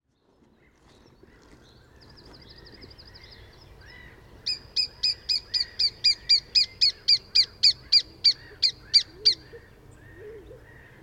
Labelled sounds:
Lesser Spotted Woodpecker (Dryobates minor)
- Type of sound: call, drumming
- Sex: female
- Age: adult
- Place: Sandemar, Sweden
- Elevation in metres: 10
- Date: 2023-05-07 09:30
- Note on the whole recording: Drumming and call of adult femal on breeding territory